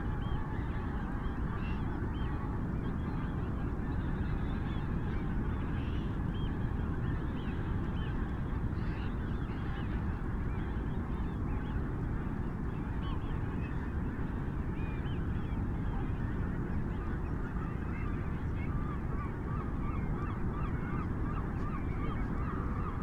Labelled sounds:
Pink-footed Goose (Anser brachyrhynchus)